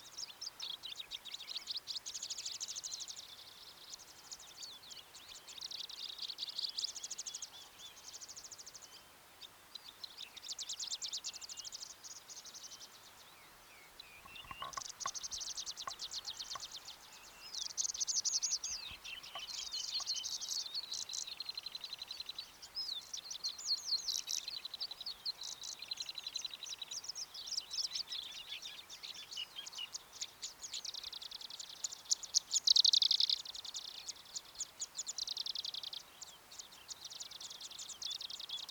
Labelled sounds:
Singing Bush Lark (Mirafra cantillans)
- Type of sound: song